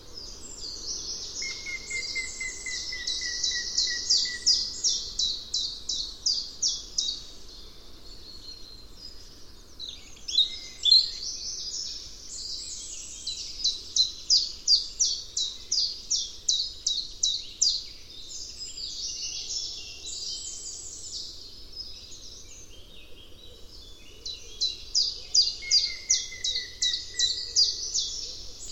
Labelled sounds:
Grey-headed Woodpecker (Picus canus)
- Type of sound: song